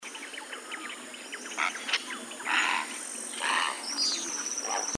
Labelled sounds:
Cocoi Heron (Ardea cocoi)
- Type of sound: call
- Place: 10 km S Pocone on Transpantaneira, Mato Grosso, Brazil
- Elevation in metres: 115
- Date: 2011-02-24 05:45
- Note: Natural flight call of bird over flooded pasture